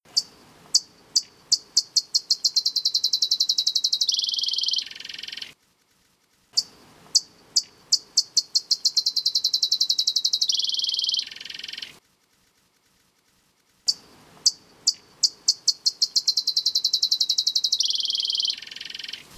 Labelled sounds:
Knysna Warbler (Bradypterus sylvaticus)
- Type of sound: alarm call, song
- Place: Port Alfred, Western District, Eastern Cape, South Africa
- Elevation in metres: 20
- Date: 2015-07-12 15:00
- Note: Two individuals calling from dense cover. First bird is giving loud song and second a soft alarm call